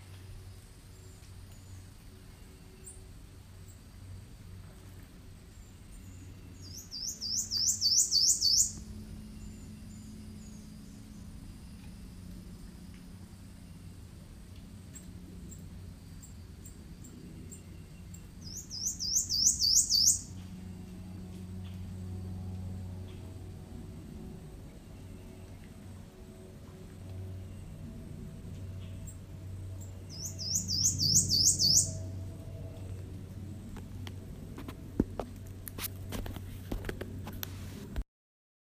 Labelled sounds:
Prothonotary Warbler (Protonotaria citrea)